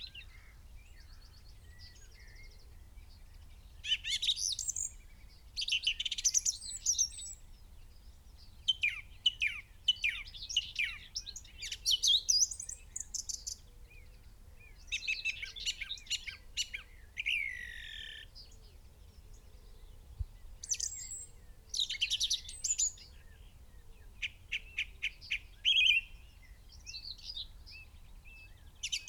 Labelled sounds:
Song Thrush (Turdus philomelos)
- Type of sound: song